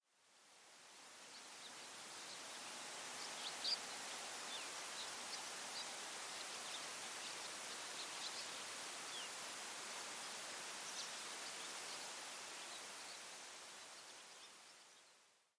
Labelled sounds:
Little Ringed Plover (Charadrius dubius)
- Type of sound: flight call
- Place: Veluwe (near Rheden), Rheden, Gelderland, Netherlands
- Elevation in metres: 70
- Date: 2021-08-30 07:19